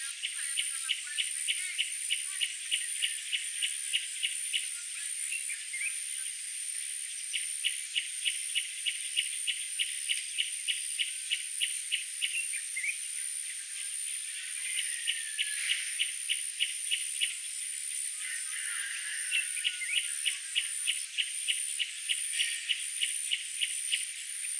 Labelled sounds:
Green-backed Camaroptera (Camaroptera brachyura)
- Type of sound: song
- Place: Pete_corner_near_Jozania_forest_NP_Zanzibar_Tanzania, Tanzania
- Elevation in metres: 19
- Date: 2021-01-30 09:34